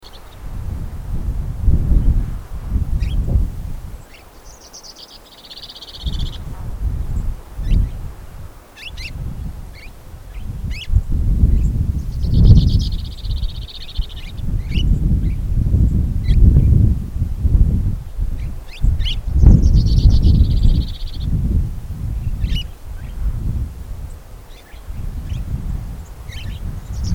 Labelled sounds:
Greenish Yellow Finch (Sicalis olivascens)
- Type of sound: call, song
- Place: Calama, El Loa, Región de Antofagasta, Chile
- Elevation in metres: 3300
- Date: 2015-09-26 11:00